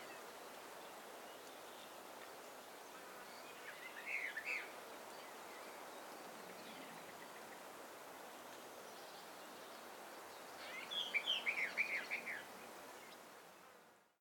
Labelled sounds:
Western Orphean Warbler (Curruca hortensis)
- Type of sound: song